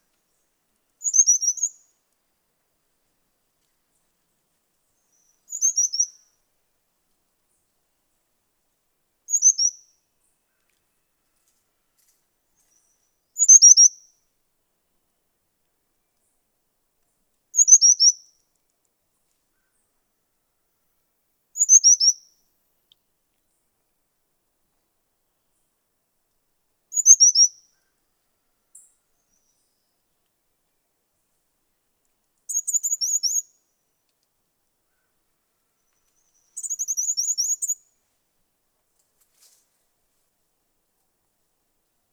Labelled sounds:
White-winged Tanager (Piranga leucoptera)
- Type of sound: call